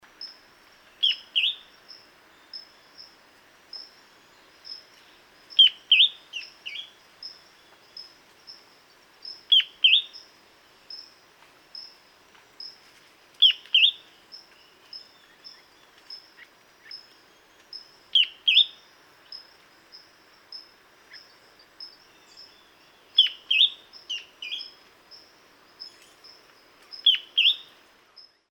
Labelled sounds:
Ferruginous Antbird (Drymophila ferruginea)
- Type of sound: song
- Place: Parque do Zizo, Sao Paulo state, Brazil
- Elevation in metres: 650
- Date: 2006-11-09 15:57
- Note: Edge of humid forest, in bamboo. Pair. One bird (the male?) sang much more frequently than the other